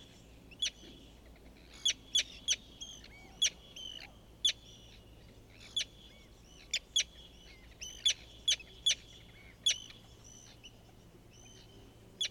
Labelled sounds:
Arctic Tern (Sterna paradisaea)